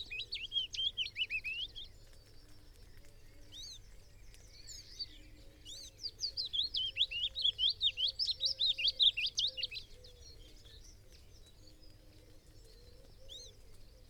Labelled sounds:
Willow Warbler (Phylloscopus trochilus)